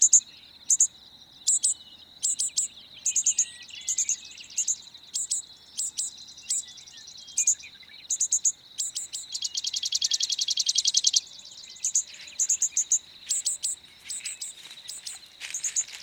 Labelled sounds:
Worthen's Sparrow (Spizella wortheni)
- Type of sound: dawn song